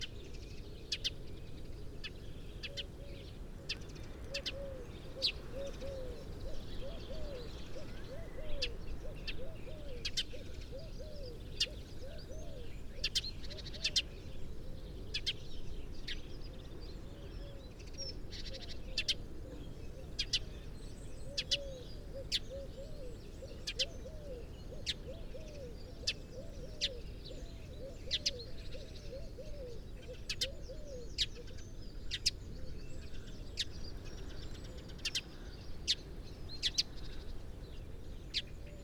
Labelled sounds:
Eurasian Tree Sparrow (Passer montanus)
- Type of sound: call
- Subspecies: montanus
- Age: adult
- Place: Ryedale District, (near Helperthorpe), North Yorkshire, England, United Kingdom
- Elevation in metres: 80
- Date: 2020-03-10 05:32
- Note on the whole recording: Tree sparrow call ... parabolic dpa 4060s to MixPre3 ... not filtered ... background noise